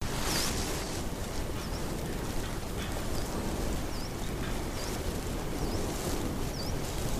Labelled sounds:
Yellow-browed Warbler (Phylloscopus inornatus)
- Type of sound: call
- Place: Plouha, Côtes-d'Armor, Bretagne, France
- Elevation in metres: 30
- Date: 2020-10-23 14:00